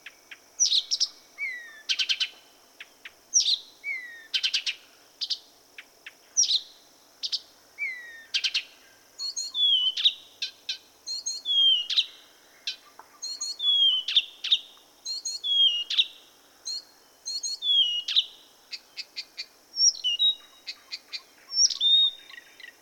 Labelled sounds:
Blyth's Reed Warbler (Acrocephalus dumetorum)